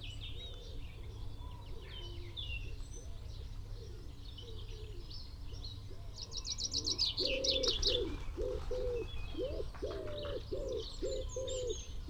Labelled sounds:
Common Chaffinch (Fringilla coelebs)
- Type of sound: song